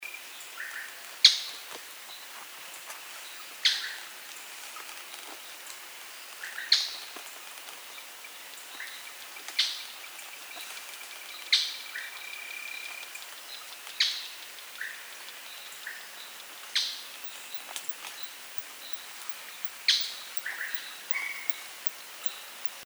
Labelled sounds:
Peruvian Treehunter (Thripadectes scrutator)
- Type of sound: call
- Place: ECOAN Lodge, Abra Patricia, San Martin, Peru
- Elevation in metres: 2200
- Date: 2013-07-01 18:00
- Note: Response to playback from a bird (same as XC144671) about 2-3m up in dense understory